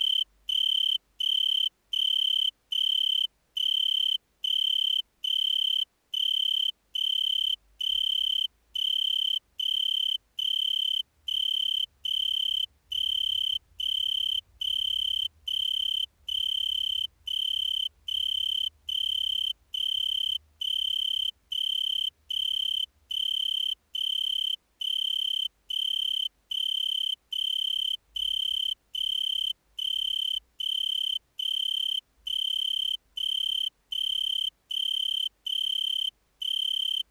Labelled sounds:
Tree Cricket (Oecanthus pellucens)
- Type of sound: calling song